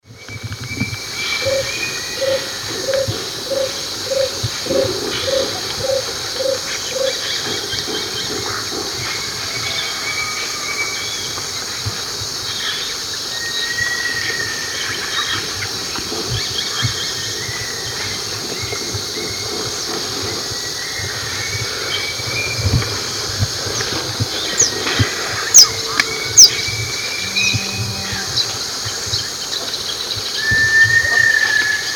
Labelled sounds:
Scarlet-crowned Barbet (Capito aurovirens)
- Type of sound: song
- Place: Napo: ‘Yachana Lodge’, 17 km SE of Loreto, left bank of Río Napo, Ecuador
- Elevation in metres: 300
- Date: 1996-09-11 07:30